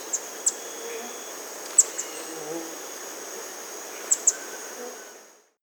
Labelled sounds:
Spotted Tanager (Ixothraupis punctata)
- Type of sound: call
- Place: Reserva Natural La Isla Escondida, Orito, Putumayo, Colombia
- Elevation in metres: 850
- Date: 2020-12-01 17:00
- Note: same inds. as XC606630